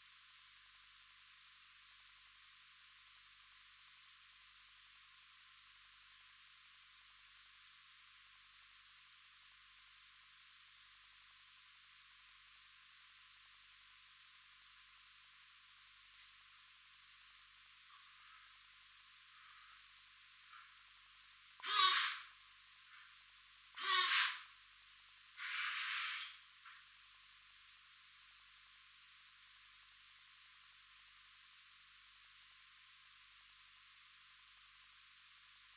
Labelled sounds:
Uromenus maroccanus
- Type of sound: calling song